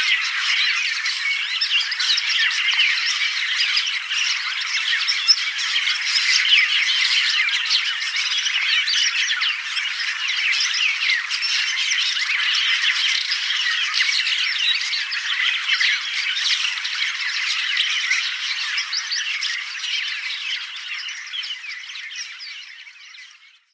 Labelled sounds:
Black-bellied Starling (Notopholia corusca)
- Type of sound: call